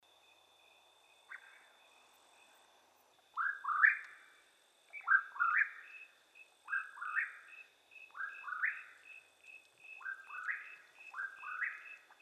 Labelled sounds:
Mexican Whip-poor-will (Antrostomus arizonae)
- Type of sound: call, song
- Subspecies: arizonae
- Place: Arroyo Hondo, Km 260 on Carretera 16 west of Yécora, Sonora, Mexico
- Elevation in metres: 1600
- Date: 2018-05-16 19:40